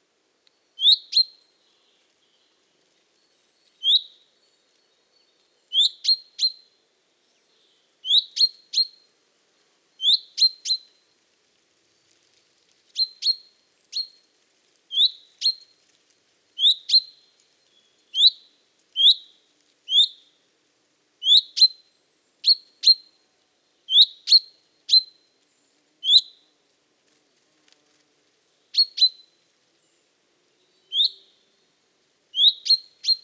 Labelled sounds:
Common Chaffinch (Fringilla coelebs)